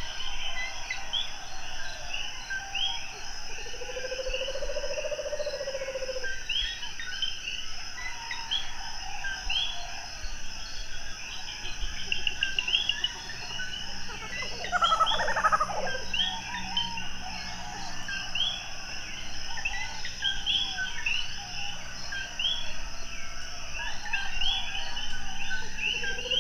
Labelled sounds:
Puerto Rican Owl (Gymnasio nudipes)
- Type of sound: song